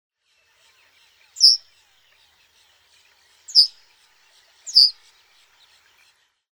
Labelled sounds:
Red-winged Blackbird (Agelaius phoeniceus)
- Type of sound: call
- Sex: male
- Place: Viera Wetlands, Florida, United States
- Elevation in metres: 10
- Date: 2014-04-06 08:29
- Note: in marsh